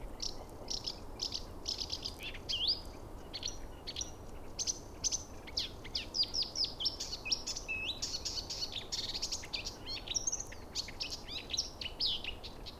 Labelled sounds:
Marsh Warbler (Acrocephalus palustris)
- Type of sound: song
- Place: Vartiokylänlahti, Helsinki, Uusimaa, Finland
- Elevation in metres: 0
- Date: 2018-06-09 00:51